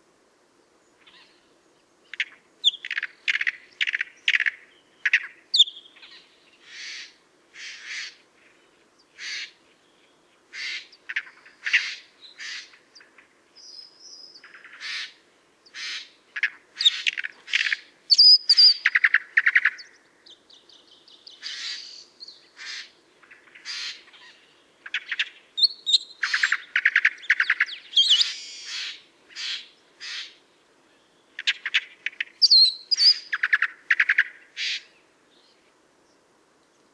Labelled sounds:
Chilean Mockingbird (Mimus thenca)
- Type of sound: song